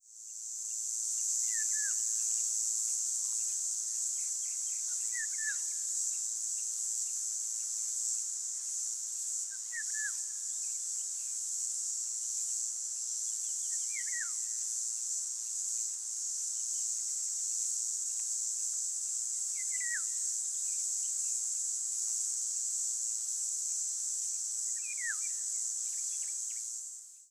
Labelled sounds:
Indian Golden Oriole (Oriolus kundoo)
- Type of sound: song
- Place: Dasht-Ijum, Muminobod, Khatlon Province, Tajikistan
- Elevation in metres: 2100
- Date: 2022-06-15 09:00